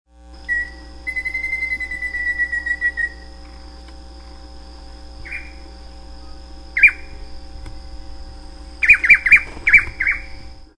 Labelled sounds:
Black-faced Antthrush (Formicarius analis)
- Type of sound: call, song
- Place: Peru Palmerani Track, Puno, Peru
- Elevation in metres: 1150
- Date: 2011-05-26 11:40